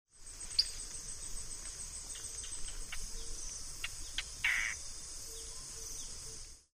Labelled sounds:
Blue Malkoha (Ceuthmochares aereus)